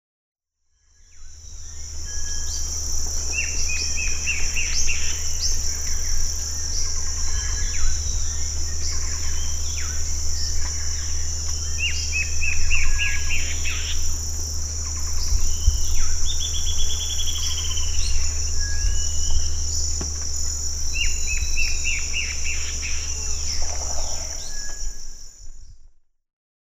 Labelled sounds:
Yellow-breasted Warbling Antbird (Hypocnemis subflava)
- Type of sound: song
- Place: Xapuri, Acre, Brazil
- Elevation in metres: 220
- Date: 2013-06-22 06:30